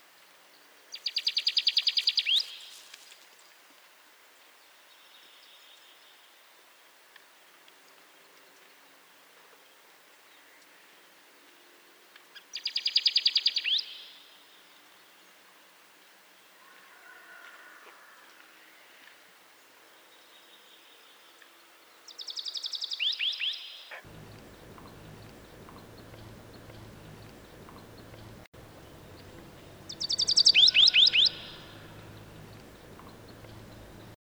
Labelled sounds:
Canyon Towhee (Melozone fusca)
- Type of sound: song